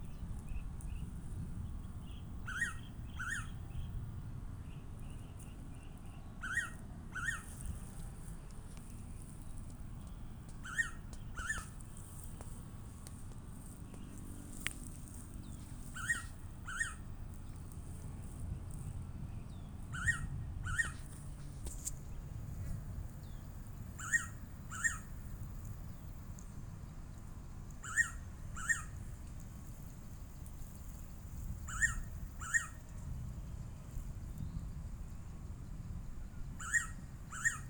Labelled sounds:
Blue-winged Pitta (Pitta moluccensis)
- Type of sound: call